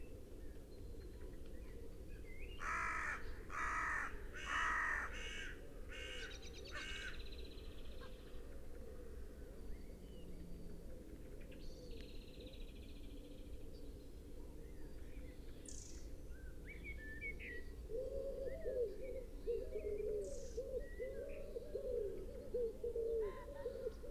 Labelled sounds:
Carrion Crow (Corvus corone)
- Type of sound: call
- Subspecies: corone
- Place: Ryedale District, (near Helperthorpe), North Yorkshire, England, United Kingdom
- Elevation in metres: 80
- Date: 2019-03-26 05:38